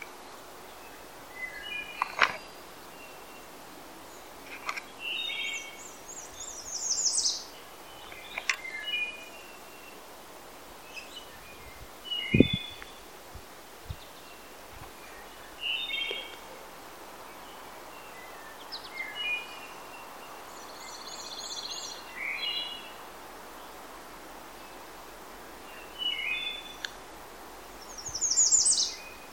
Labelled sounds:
American Redstart (Setophaga ruticilla)
- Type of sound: song
- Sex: male
- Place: Burrillville, Providence County, Rhode Island, United States
- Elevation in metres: 170
- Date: 2015-05-07 18:30
- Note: Recorded with Canon EOS Rebel T3i built-in mic. Filtered for noise and slightly amplified with Audacity. Habitat: Streamside, mixed deciduous forest. Behavior: Singing above stream. Two songs heard are the approximate frequency of all songs heard (i.e. maybe once every 20 seconds or so) Plumage: Adult male. Nearby was an immature male which was also singing. Conditions: Sunny evening, mild wind from S